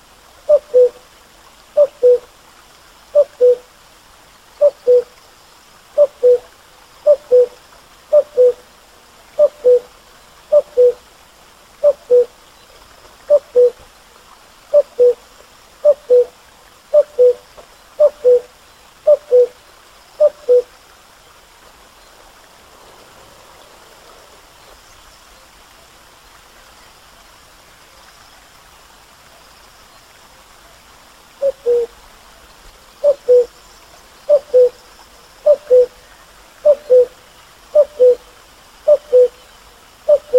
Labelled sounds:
Common Cuckoo (Cuculus canorus)
- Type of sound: song